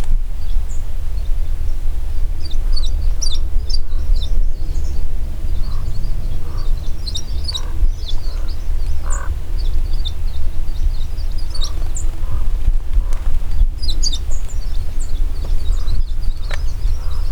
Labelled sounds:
American Tree Sparrow (Spizelloides arborea)
- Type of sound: call